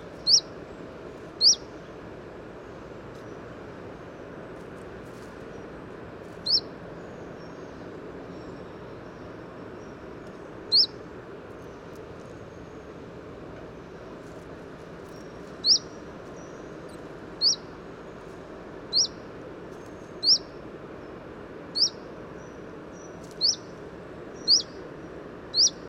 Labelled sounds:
Common Chiffchaff (Phylloscopus collybita)
- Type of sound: call